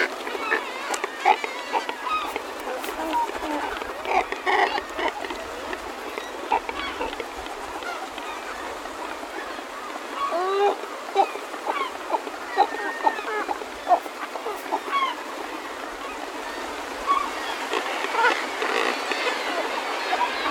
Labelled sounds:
European Shag (Gulosus aristotelis)
- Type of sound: call